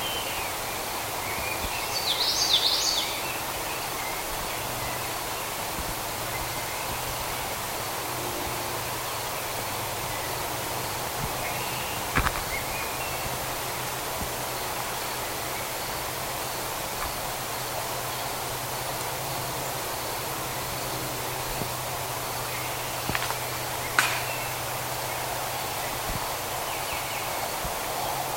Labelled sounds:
Common Yellowthroat (Geothlypis trichas)
- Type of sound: song